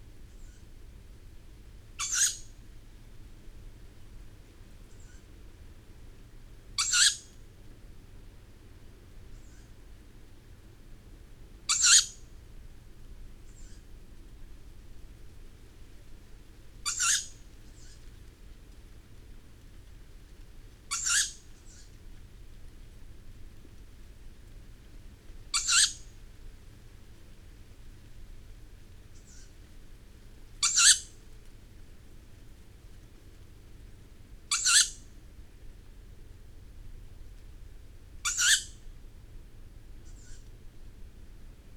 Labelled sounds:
Tawny Owl (Strix aluco)
- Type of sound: call